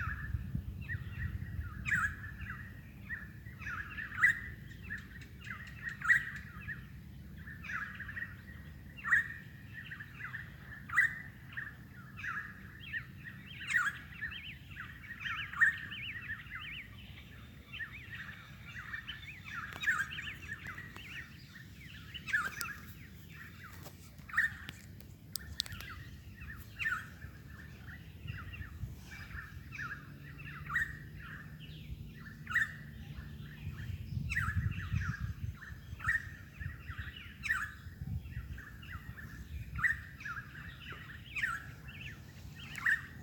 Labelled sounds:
Little Friarbird (Philemon citreogularis)
- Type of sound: dawn song